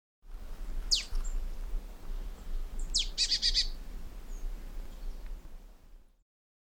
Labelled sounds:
Marsh Tit (Poecile palustris)
- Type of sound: call
- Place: Gmina Dzierzgowo, Mława County, Masovian Voivodeship, Poland
- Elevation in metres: 140
- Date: 2018-10-27 08:30
- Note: Different individuals